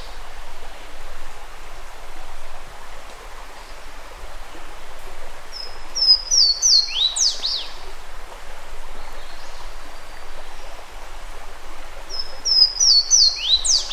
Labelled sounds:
Swainson's Warbler (Limnothlypis swainsonii)
- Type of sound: song